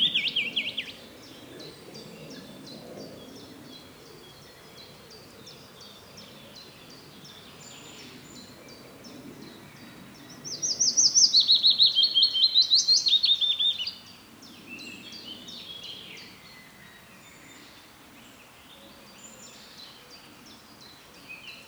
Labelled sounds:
Willow Warbler (Phylloscopus trochilus)
- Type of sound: song